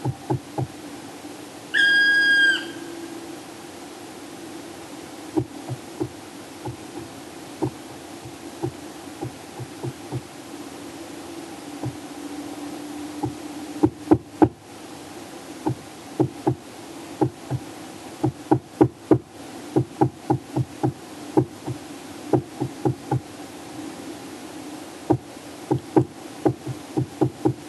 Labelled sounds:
Black Woodpecker (Dryocopus martius)
- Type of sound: drumming